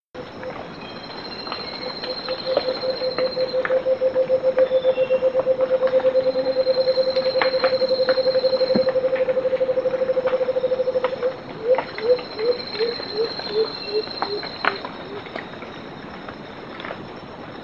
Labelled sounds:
Striated Antthrush (Chamaeza nobilis)
- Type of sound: song
- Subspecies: rubida
- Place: Rio Bigal Biological Reserve, Orellana, Ecuador
- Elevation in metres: 950
- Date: 2017-11-07 09:00